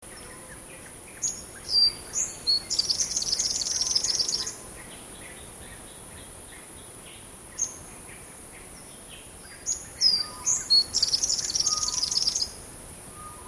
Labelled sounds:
Eastern Double-collared Sunbird (Cinnyris mediocris)
- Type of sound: song
- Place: Ol Doinyo Sabuk National Park, Machakos, Kenya
- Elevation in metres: 2100
- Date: 2012-06-02 13:30